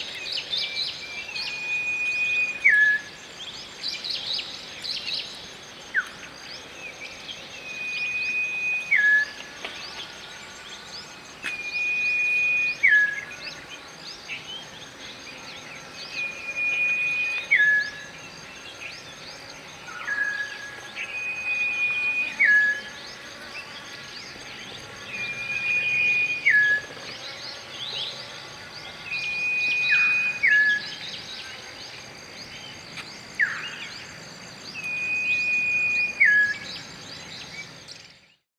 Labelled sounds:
Common Iora (Aegithina tiphia)
- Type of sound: song